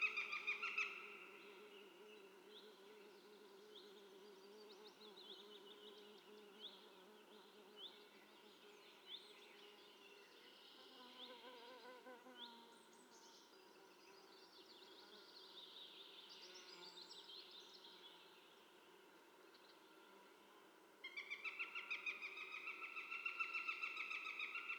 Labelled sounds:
Northern Goshawk (Accipiter gentilis)
- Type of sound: call